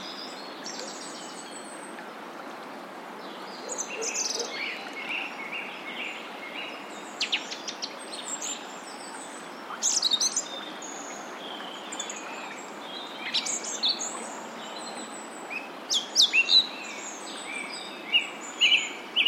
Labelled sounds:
Song Thrush (Turdus philomelos)
- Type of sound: song